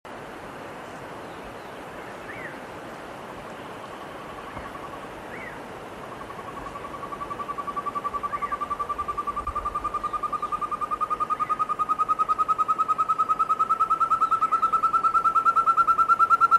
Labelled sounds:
Barred Antthrush (Chamaeza mollissima)
- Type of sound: song
- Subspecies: yungae
- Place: Manu Road below Pillahuata, Peru
- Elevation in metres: 2400
- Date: 2003-11-15
- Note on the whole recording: three full songs